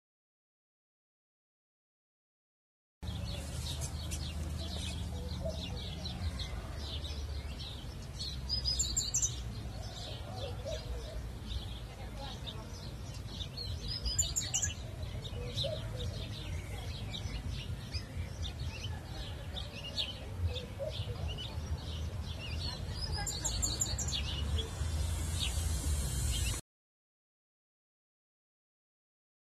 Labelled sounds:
Palestine Sunbird (Cinnyris osea)
- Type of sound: song
- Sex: male
- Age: adult
- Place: Jericho, Israel
- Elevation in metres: -160
- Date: 2015-04-30 11:30